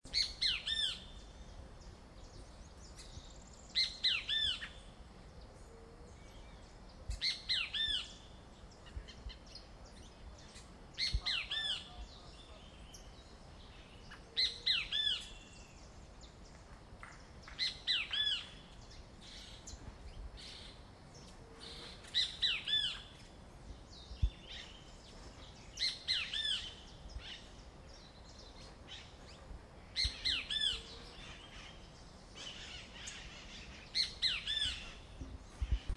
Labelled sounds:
Great Kiskadee (Pitangus sulphuratus)
- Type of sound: call
- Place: Fusagasuga, Cundinamarca, Colombia
- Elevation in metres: 1300
- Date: 2013-06-01 11:21